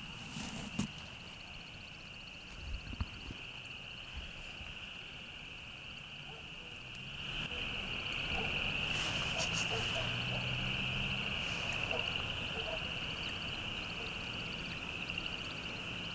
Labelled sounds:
American Woodcock (Scolopax minor)